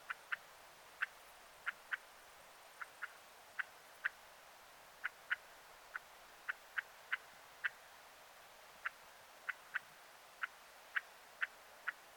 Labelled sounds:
European Nightjar (Caprimulgus europaeus)